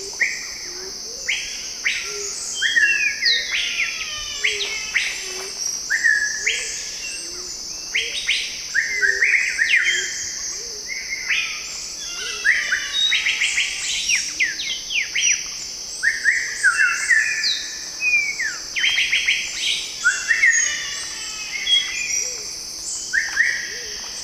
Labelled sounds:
Philippine Fairy-bluebird (Irena cyanogastra)
- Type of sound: song